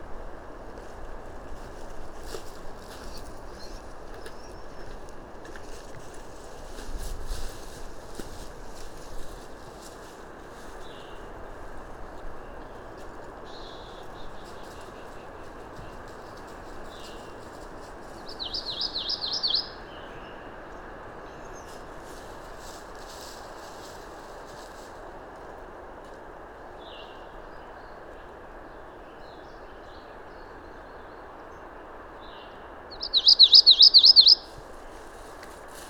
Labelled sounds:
Audubon's Warbler (Setophaga auduboni)
- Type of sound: song